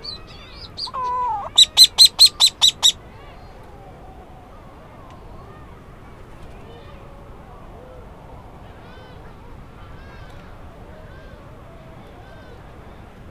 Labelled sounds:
Black-winged Petrel (Pterodroma nigripennis)
- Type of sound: call